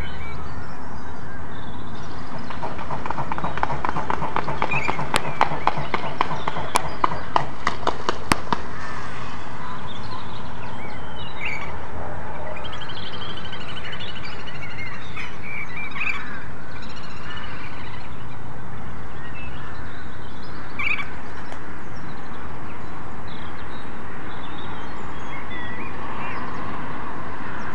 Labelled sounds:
Little Grebe (Tachybaptus ruficollis)
- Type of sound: call